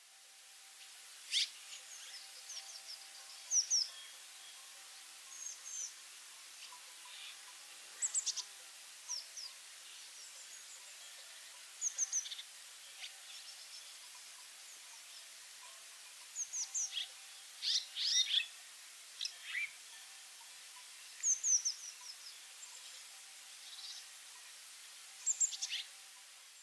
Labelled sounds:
Red-rumped Swallow (Cecropis daurica)
- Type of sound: call
- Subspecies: rufula
- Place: Near Agia Efimia, Kephalonia, Ionian Islands, Greece
- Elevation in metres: 380
- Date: 2014-07-20 09:00
- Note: Ca. 5 birds sitting on telephone wires, uttering a few calls and short song phrase